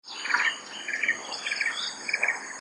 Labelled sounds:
Blue-eared Barbet (Psilopogon duvaucelii)
- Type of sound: song
- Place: Nopparat Thara NP, Krabi, Thailand
- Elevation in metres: 50
- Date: 2008-12-24 07:20